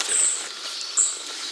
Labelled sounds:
Siberian Thrush (Geokichla sibirica)
- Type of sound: flight call
- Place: Slyudyansky District, Buryatia, Russian Federation
- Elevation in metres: 500
- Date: 2019-06-20 04:00